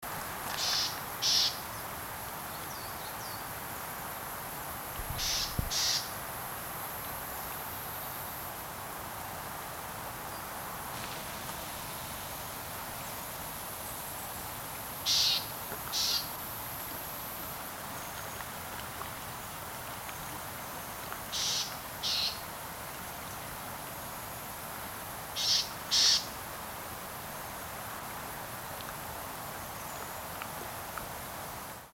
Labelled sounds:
Krüper's Nuthatch (Sitta krueperi)
- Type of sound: call
- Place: Kazdağ National Park, Turkey
- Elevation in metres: 300
- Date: 2008-06-21 09:15